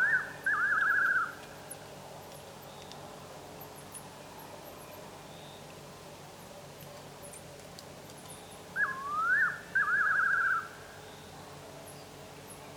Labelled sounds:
Fiery-necked Nightjar (Caprimulgus pectoralis)
- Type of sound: call